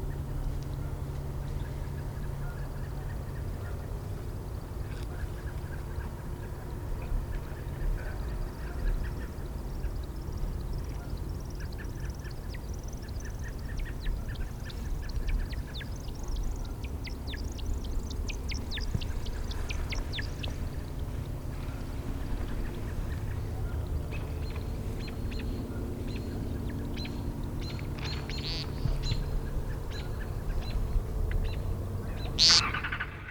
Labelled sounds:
American Woodcock (Scolopax minor)